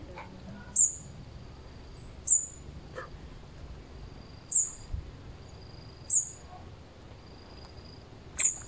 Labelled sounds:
Scarlet-backed Flowerpecker (Dicaeum cruentatum)
- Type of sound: call
- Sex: male
- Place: Tambon Sakae Phrong, Amphoe Mueang Buri Ram, Chang Wat Buri Ram, Thailand
- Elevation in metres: 170
- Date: 2020-12-06 10:30